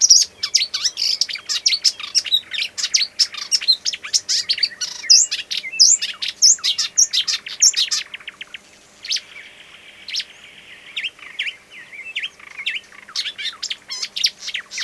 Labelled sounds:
Marsh Warbler (Acrocephalus palustris)
- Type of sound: song